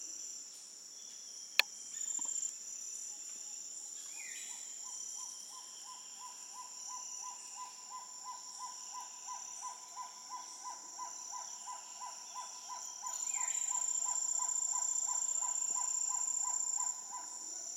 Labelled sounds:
Guianan Red Cotinga (Phoenicircus carnifex)
- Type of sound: call
- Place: Cabo Frio, Amazonas, Brazil
- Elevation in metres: 140
- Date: 2018-06-30 07:02